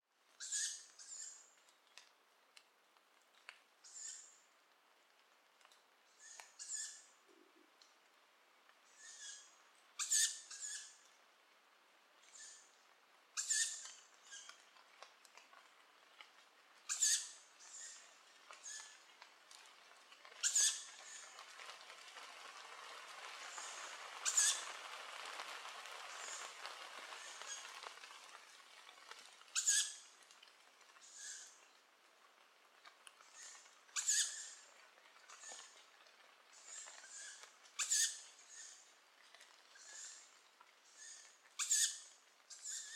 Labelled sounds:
Tawny Owl (Strix aluco)
- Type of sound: begging call
- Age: juvenile
- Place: Kudowa-Zdrój, kłodzki, Województwo dolnośląskie, Poland
- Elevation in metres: 700
- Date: 2023-06-14 22:00
- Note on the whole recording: at least 4 young in the beech forest on the slope (after rain)